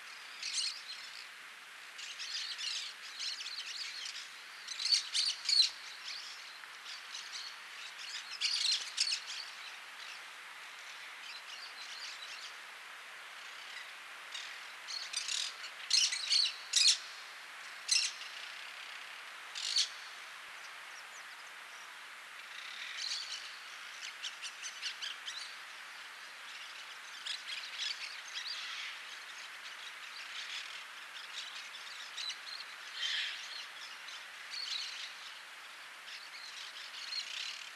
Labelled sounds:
Cliff Parakeet (Myiopsitta luchsi)